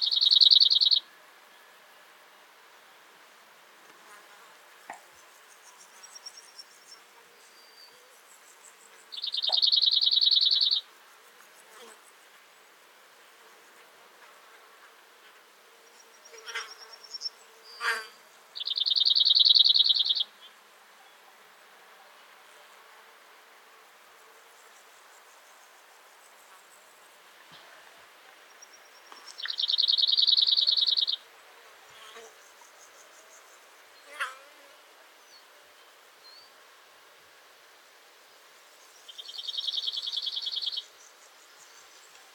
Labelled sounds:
Cirl Bunting (Emberiza cirlus)
- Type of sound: song